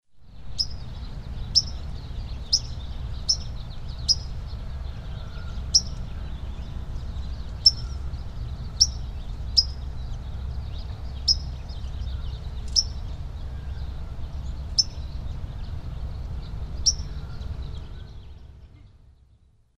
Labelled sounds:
White-crowned Sparrow (Zonotrichia leucophrys)
- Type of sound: alarm call
- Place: Himmel Park, Tucson, Pima County, Arizona, United States
- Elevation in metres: 750
- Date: 2020-10-22 08:38
- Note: Calling from within the cover of an oleander hedge in an urban park. Recorded with iPhone 8 and Movo MA-200 external mic